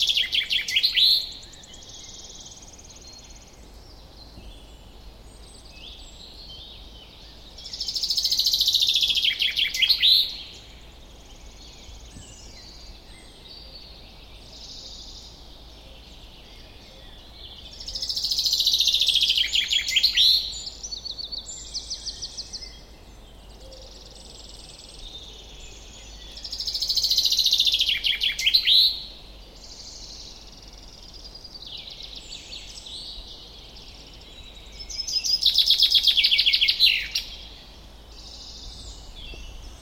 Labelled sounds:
Common Chaffinch (Fringilla coelebs)
- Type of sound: song